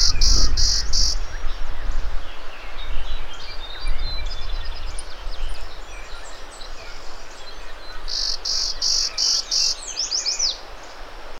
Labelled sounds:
Clay-colored Sparrow (Spizella pallida)